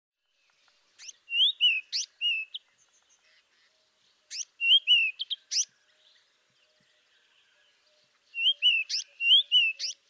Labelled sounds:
White-browed Scrub Robin (Cercotrichas leucophrys)